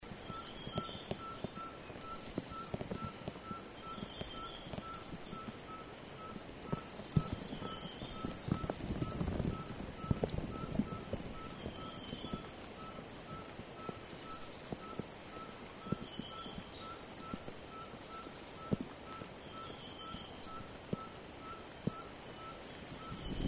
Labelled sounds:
Cloud-forest Pygmy Owl (Glaucidium nubicola)
- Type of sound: song
- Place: Colombia Galapagos Road, El Cairo / San Jose del Palmar, Valle del Cauca / Choco, W Andes, Colombia
- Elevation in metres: 1900
- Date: 2011-07-18 17:00